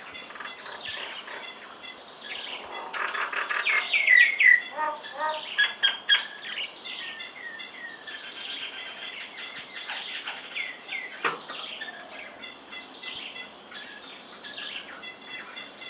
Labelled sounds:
Common Myna (Acridotheres tristis)
- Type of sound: song
- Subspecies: tristis
- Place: Thai Samakkhi Village, Amphoe Wang Nam Khiao, Chang Wat Nakhon Ratchasima, Thailand
- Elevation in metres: 440
- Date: 2020-08-09 05:44